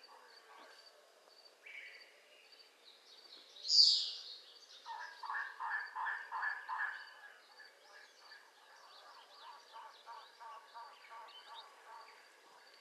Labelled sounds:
Elegant Trogon (Trogon elegans)
- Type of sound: song